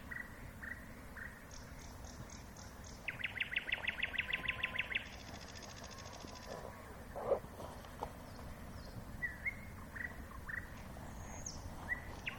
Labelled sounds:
Thrush Nightingale (Luscinia luscinia)
- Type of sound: song